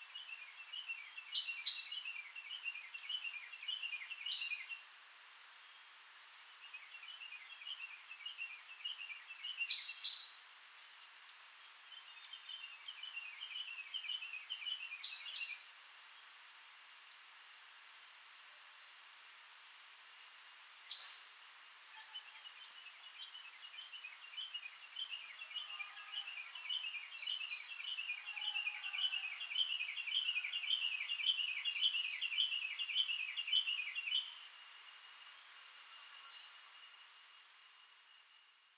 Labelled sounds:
Grey Longbill (Macrosphenus concolor)
- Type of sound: song